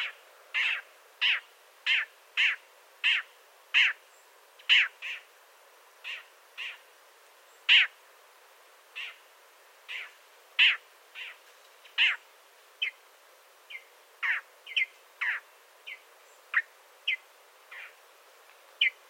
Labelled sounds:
Yellow-tailed Oriole (Icterus mesomelas)
- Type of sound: call